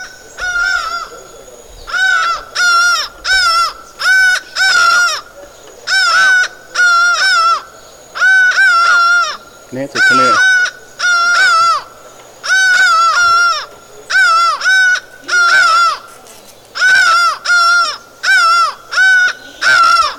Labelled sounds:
Laughing Falcon (Herpetotheres cachinnans)
- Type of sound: call
- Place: San Isidro, Los Cusingos, Costa Rica
- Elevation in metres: 700
- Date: 1992-03-26
- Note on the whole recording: Pair near nest, one with snake in talons. Noise of telephoto lens bumping 12-inch parabola represents a conflict of interest! Human voices